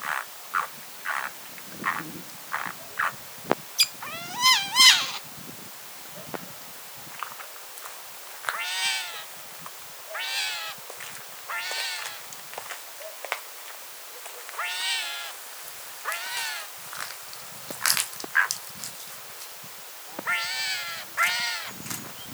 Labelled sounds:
Eurasian Jay (Garrulus glandarius)